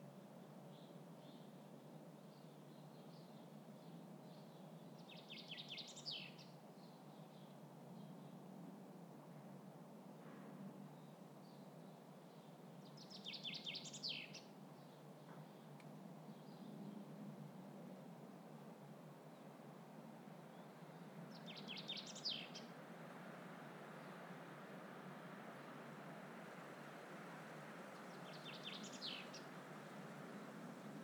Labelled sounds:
Common Chaffinch (Fringilla coelebs)
- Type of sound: call